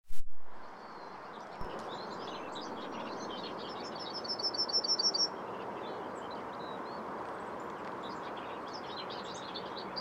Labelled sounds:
Yellowhammer (Emberiza citrinella)
- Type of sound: song
- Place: Meadow Grove (near Sellindge), Kent, England, United Kingdom
- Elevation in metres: 70
- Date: 2017-06-26 09:00